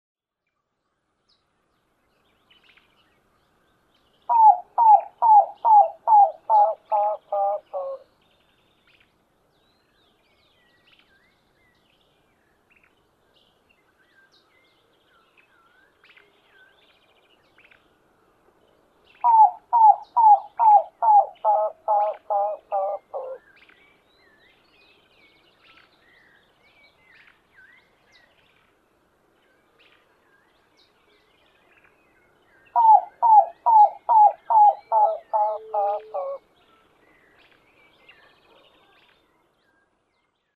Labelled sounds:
Dark-billed Cuckoo (Coccyzus melacoryphus)
- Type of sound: song
- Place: Reserva Otamendi, Campana, Buenos Aires, Argentina
- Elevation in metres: 20